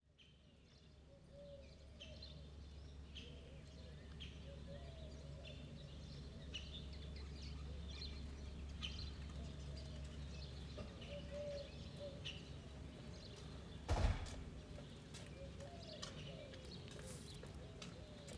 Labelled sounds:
Syrian Woodpecker (Dendrocopos syriacus)
- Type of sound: call, flight call
- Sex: male
- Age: adult
- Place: Podersdorf am See, Neusiedl am See, Burgenland, Austria
- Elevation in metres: 120
- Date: 2023-04-09 08:30